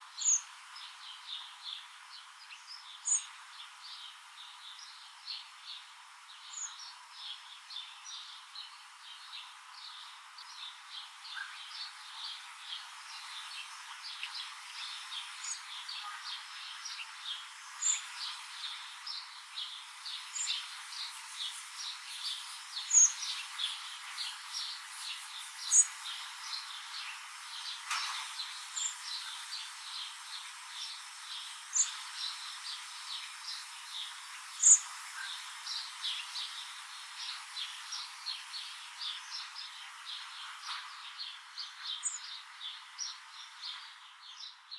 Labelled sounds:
Common Blackbird (Turdus merula)
- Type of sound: call
- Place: Augsburg, Vogelmauer 13, Germany
- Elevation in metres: 480
- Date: 2015-03-20 12:00
- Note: In my backhouse - neighberhoods garden -- Common Blackbird = '?-social call'+'Distress Call' --- Passer domesticus = 'in background'